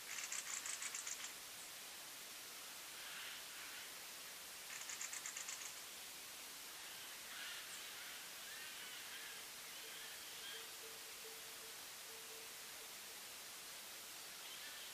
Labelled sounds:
Mistle Thrush (Turdus viscivorus)